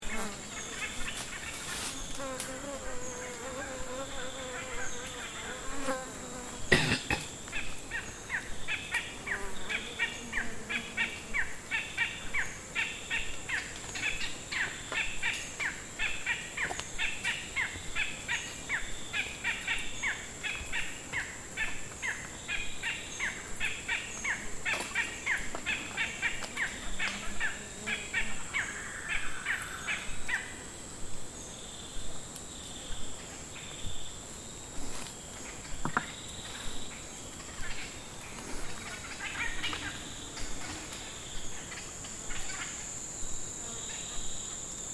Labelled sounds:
Swamp Palm Bulbul (Thescelocichla leucopleura)
- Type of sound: song
- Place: Lobeke National Park, trail to Gran Savana, third point, Cameroon
- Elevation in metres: 440
- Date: 2019-03-14 11:30